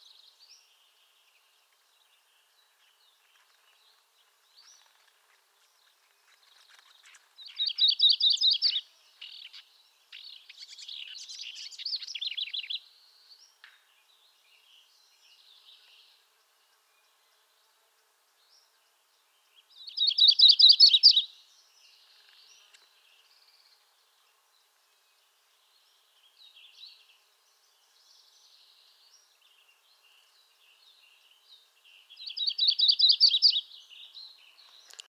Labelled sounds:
Audubon's Warbler (Setophaga auduboni)
- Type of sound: song